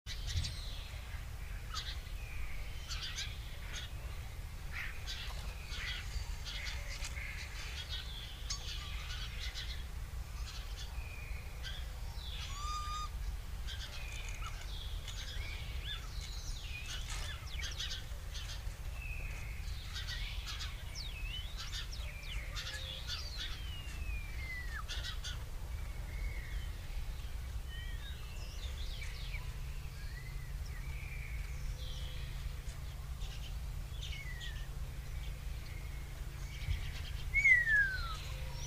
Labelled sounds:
Spotless Starling (Sturnus unicolor)
- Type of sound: alarm call, flight call
- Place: Bajo Guadalquivir (near Los Chapatales), Sevilla, Andalucía, Spain
- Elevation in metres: 0
- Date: 2017-09-24